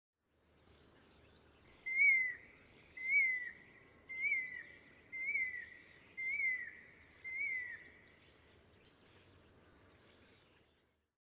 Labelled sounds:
Grey Hawk (Buteo plagiatus)
- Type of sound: call
- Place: Florida Canyon, Pima, Arizona, United States
- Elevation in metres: 1400
- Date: 2015-05-05 08:13